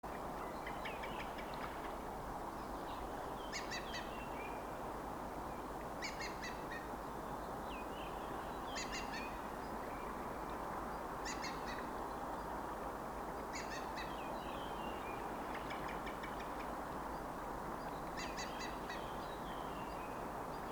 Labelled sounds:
Black-throated Thrush (Turdus atrogularis)
- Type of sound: call
- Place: Surgutsky District, Khanty-Mansiyskiy avtonomnyy okrug, Russian Federation
- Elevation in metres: 40
- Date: 2018-05-28 17:00